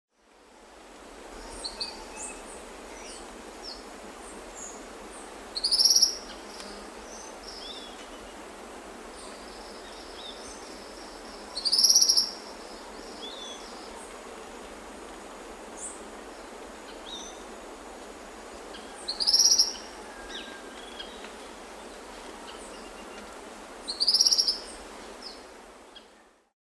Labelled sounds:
Tropical Kingbird (Tyrannus melancholicus)
- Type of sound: call
- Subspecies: melancholicus
- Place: Esmeraldas: Playa de Oro, village and vicinity, Río Santiago, Ecuador
- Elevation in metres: 60
- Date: 1996-10-14